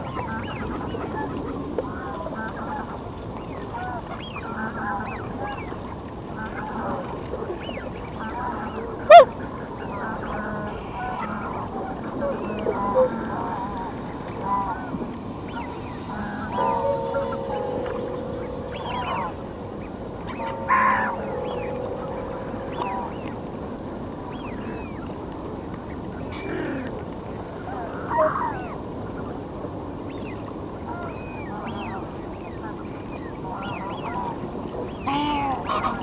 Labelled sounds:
Tundra Swan (Cygnus columbianus)